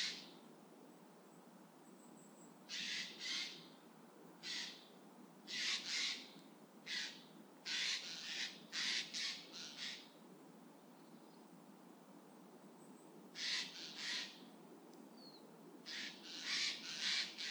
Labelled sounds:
Eurasian Jay (Garrulus glandarius)
- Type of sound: alarm call